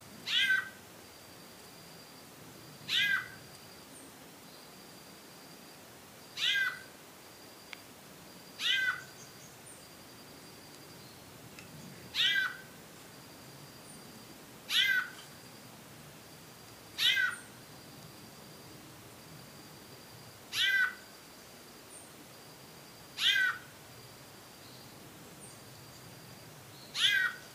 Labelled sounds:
White-necked Thrush (Turdus albicollis)
- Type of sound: call
- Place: São José dos Campos, São Paulo, Brazil
- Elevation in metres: 900
- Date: 2022-07-24 14:44